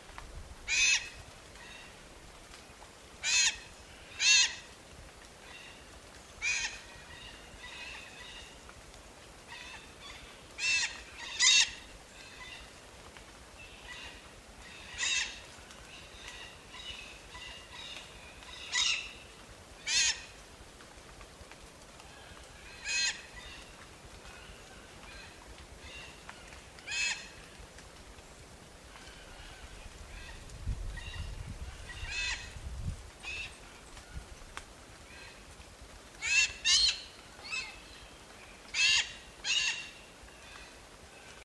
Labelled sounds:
Golden-plumed Parakeet (Leptosittaca branickii)
- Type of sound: call